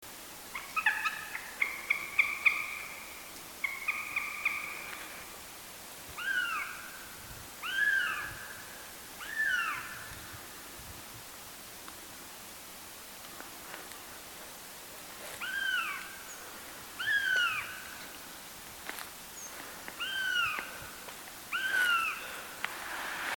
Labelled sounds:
Northern Goshawk (Accipiter gentilis)
- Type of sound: call
- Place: Yläne, Finland
- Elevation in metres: 80
- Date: 2008-02-19